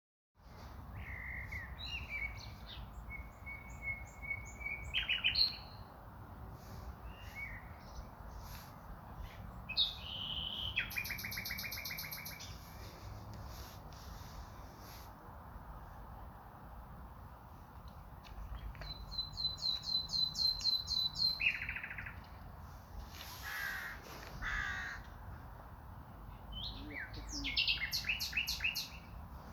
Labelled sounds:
Common Nightingale (Luscinia megarhynchos)
- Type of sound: song
- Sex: male
- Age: adult
- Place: Malmö, Malmö Municipality, Skåne län, Sweden
- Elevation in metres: 10
- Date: 2022-05-31 21:30